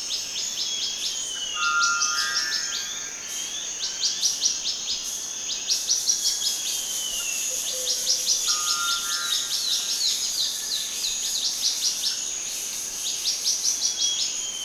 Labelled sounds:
Plain Xenops (Xenops minutus)
- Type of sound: song